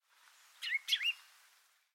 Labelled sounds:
Common Chaffinch (Fringilla coelebs)
- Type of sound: call
- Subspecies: canariensis
- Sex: male
- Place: Isla de la Gomera (near San Sebastián de La Gomera), Santa Cruz de Tenerife, Canarias, Spain
- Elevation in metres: 1200
- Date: 2015-02-26 18:00